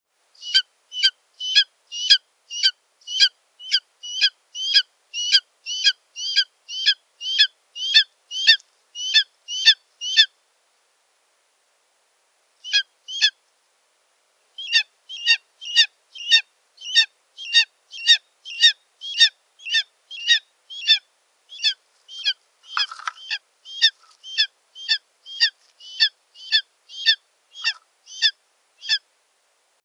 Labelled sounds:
Greater Spotted Eagle (Clanga clanga)
- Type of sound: begging call, call
- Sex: female
- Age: nestling
- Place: Gmina Leszno (near Leszno), Powiat warszawski zachodni, mazowieckie, Poland
- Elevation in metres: 90
- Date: 2017-07-24 11:00
- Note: Hybrid of female C.c and male C.p on the nest